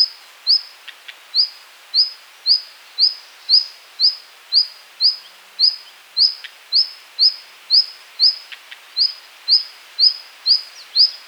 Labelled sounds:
Red-flanked Bluetail (Tarsiger cyanurus)
- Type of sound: call